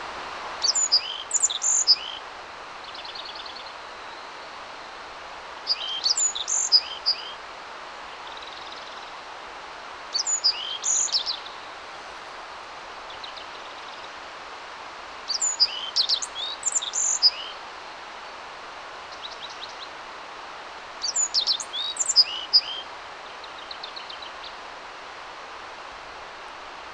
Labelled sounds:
Black-faced Bunting (Emberiza spodocephala)
- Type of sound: song
- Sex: male
- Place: Kabansky District, Buryatiya Republits, Russian Federation
- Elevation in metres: 550
- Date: 2019-06-05 11:30